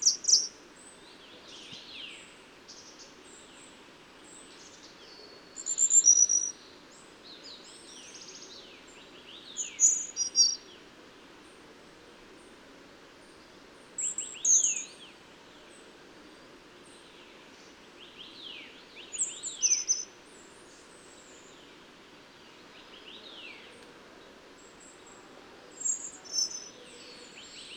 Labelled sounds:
Snowy-browed Flycatcher (Ficedula hyperythra)
- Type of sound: song